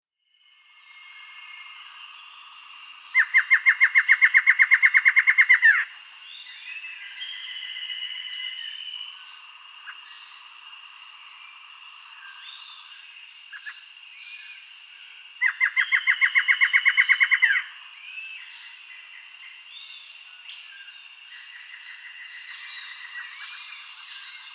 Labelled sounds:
Black-hooded Antshrike (Thamnophilus bridgesi)
- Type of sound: song
- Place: Carara NP area, Puntarenas, Costa Rica
- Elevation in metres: 10
- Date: 2010-03-23 07:45
- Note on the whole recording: (Background: Great Kiskadee, Piratic Flycatcher, Long-billed Gnatwren)